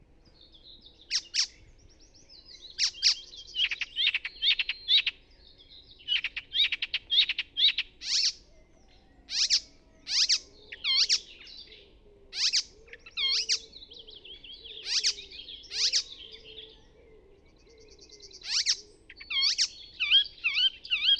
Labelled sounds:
Icterine Warbler (Hippolais icterina)
- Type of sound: imitation, song
- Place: Mörby slottsruin, Rimbo, Uppland, Sweden
- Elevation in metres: 20
- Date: 2023-05-27 06:10
- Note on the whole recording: 05:18.6 Actual Coloeus monedula followed by Hippolais icterina mimicking Coloeus monedula 06:00.8 Actual Tringa ochropus followed by Hippolais icterina mimicking Tringa ochropus 13:13.8 Actual Turdus merula followed by Hippolais icterina mimicking Turdus merula